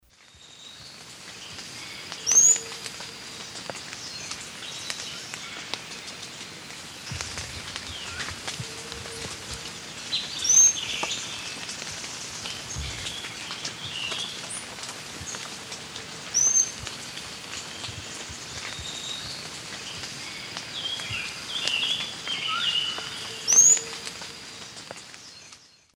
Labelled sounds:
Ecuadorian Piculet (Picumnus sclateri)
- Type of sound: call
- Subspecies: sclateri
- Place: Loja: Macará-Zapotillo road, Ecuador
- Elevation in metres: 750